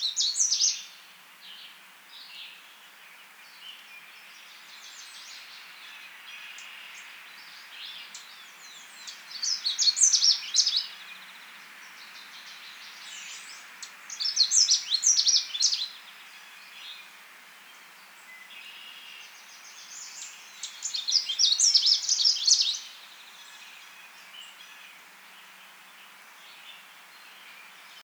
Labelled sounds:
Canada Warbler (Cardellina canadensis)